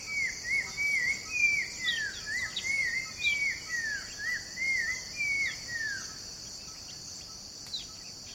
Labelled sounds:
Black-crowned Tchagra (Tchagra senegalus)
- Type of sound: song
- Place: Lusaka East Forest Reserve, Zambia
- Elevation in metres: 1300
- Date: 2014-12-24 08:00